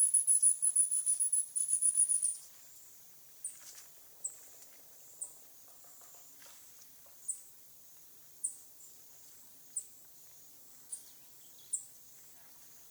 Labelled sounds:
Tufted Titmouse (Baeolophus bicolor)
- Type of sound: call